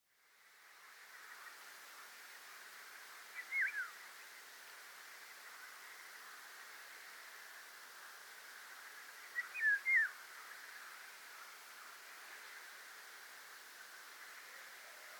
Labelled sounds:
Eurasian Golden Oriole (Oriolus oriolus)
- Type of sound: nocturnal flight call
- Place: Arrondissement de Chinon (near Savigné-sur-Lathan), Indre-et-Loire, Centre-Val de Loire, France
- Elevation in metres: 90
- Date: 2022-05-11 04:30